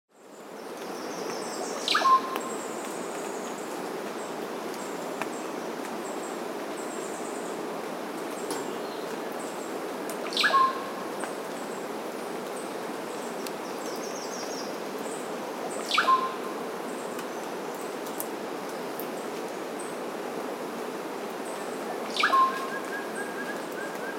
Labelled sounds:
Russet-backed Oropendola (Psarocolius angustifrons)
- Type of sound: call
- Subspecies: alfredi
- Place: Copalinga Lodge, Zamora, Zamora Chinchipe, Ecuador
- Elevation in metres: 950
- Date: 2014-04-26 08:30